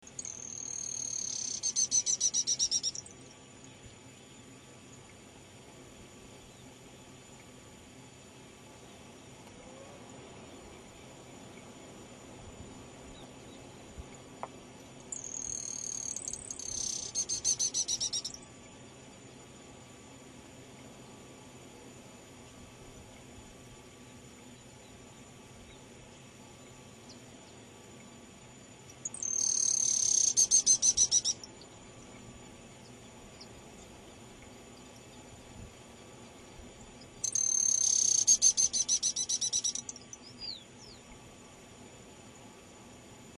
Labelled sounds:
Tufted Tit-Spinetail (Leptasthenura platensis)
- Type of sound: song
- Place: Barrancas, Lavalleja, Uruguay
- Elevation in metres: 00
- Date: 2008-10-16 10:20